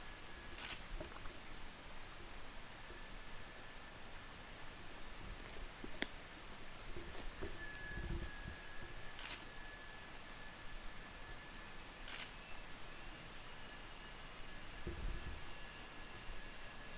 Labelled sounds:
Pale-bellied Hermit (Phaethornis anthophilus)
- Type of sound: call